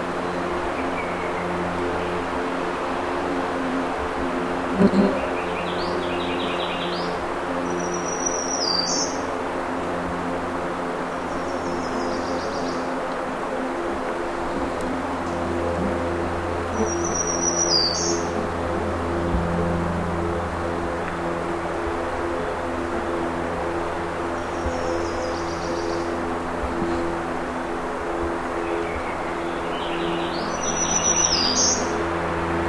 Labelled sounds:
Black-throated Green Warbler (Setophaga virens)
- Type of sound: song